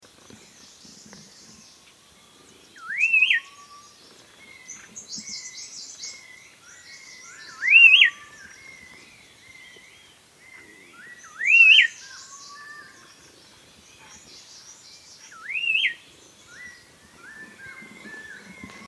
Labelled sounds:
Black-faced Laughingthrush (Trochalopteron affine)
- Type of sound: call
- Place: Eaglenest Pass, Eaglenest WLS, Arunachal Pradesh, India
- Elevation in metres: 2800
- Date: 2019-04-23 06:00